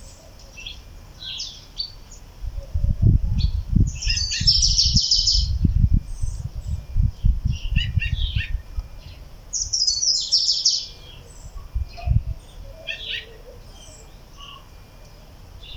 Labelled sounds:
Grey-backed Camaroptera (Camaroptera brevicaudata)
- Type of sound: call